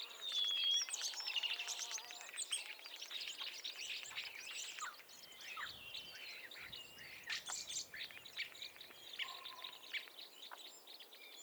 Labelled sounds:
Common Starling (Sturnus vulgaris)
- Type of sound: song